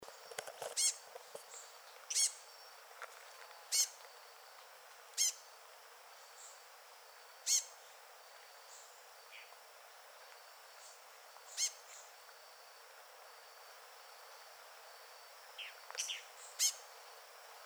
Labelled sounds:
Rufous-headed Tanager (Hemithraupis ruficapilla)
- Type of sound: call
- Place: Parque Estadual Intervales, SP, Brazil
- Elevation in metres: 850
- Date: 2011-02-15 17:57
- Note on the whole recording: Calls from a male (same as in last cut) in response to playback in canopy abotu 15m up in broken-canopy tropical woodland along trail